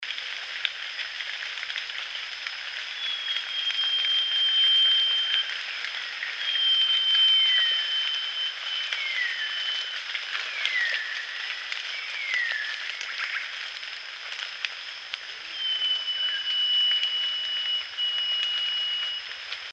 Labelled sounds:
Papuan Scrub Robin (Drymodes beccarii)
- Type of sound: song
- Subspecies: beccarii
- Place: Varirata National Park, Central Province, Papua New Guinea
- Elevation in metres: 850
- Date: 2007-06-19 05:50